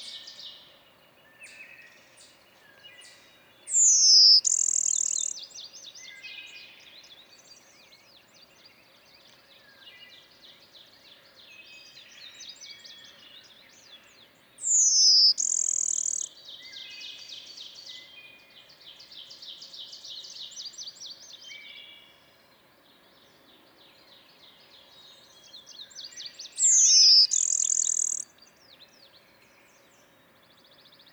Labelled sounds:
Blue-winged Warbler (Vermivora cyanoptera)
- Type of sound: song